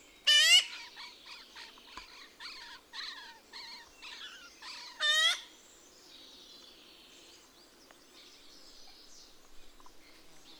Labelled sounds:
Black-billed Magpie (Pica hudsonia)
- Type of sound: call